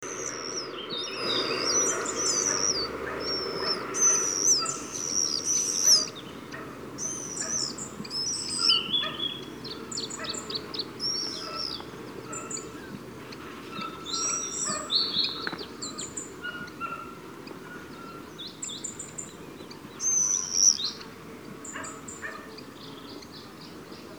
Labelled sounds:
Plain Swift (Apus unicolor)
- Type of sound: call
- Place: Anaga (near Santa Cruz de Tenerife), Santa Cruz de Tenerife, Canary Islands, Spain
- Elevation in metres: 650
- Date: 2003-03-19 18:00